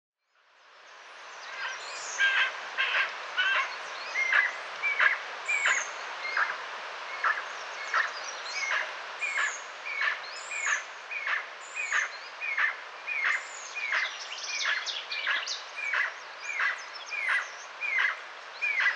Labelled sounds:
Red-faced Guan (Penelope dabbenei)
- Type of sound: call
- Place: Potreros de Yala, Jujuy, Argentina
- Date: 2013-10-18 18:00